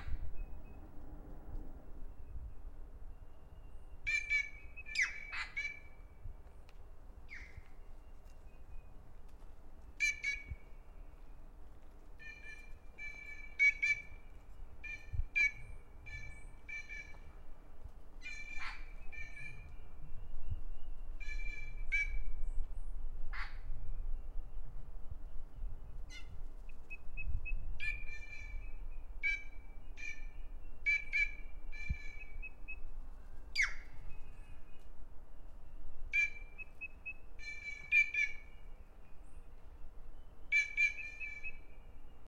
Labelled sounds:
Black-chested Jay (Cyanocorax affinis)
- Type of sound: call